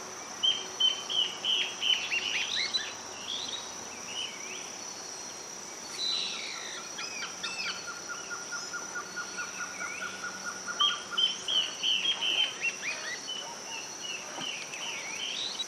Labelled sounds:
Peruvian Warbling Antbird (Hypocnemis peruviana)
- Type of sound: song
- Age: adult
- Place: Linha C-30, Canutama, AM, Brazil
- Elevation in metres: 90
- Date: 2023-08-06 7:03
- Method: in the hand